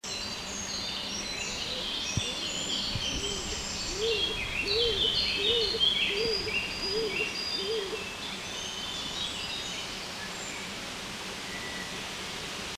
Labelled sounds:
Stock Dove (Columba oenas)
- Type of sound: song
- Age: adult
- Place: Deichvorland Rheinbogen Flittard, Germany
- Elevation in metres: 40
- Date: 2021-06-27 10:14
- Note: One of several singers in huge poplars near shore of river Rhine